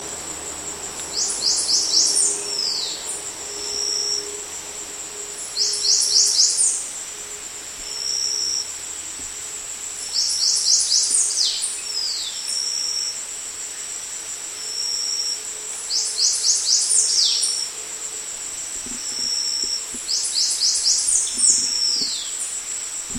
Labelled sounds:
Bananaquit (Coereba flaveola)
- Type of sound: song
- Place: Kourou, Roche-Corail, French Guiana
- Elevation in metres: 60
- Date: 2018-06-19 11:00